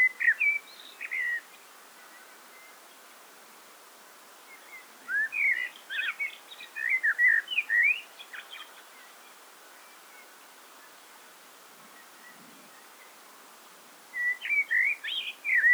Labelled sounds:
Common Blackbird (Turdus merula)
- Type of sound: song